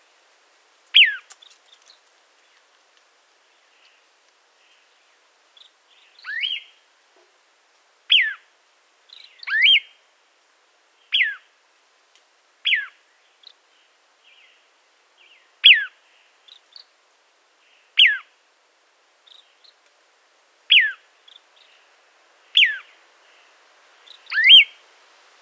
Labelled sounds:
Yungas Manakin (Chiroxiphia boliviana)
- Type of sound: call